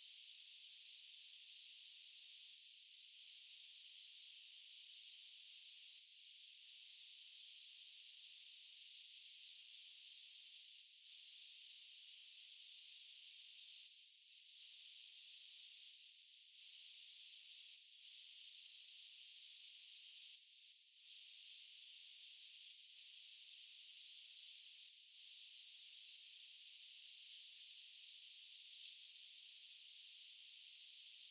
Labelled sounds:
European Robin (Erithacus rubecula)
- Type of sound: call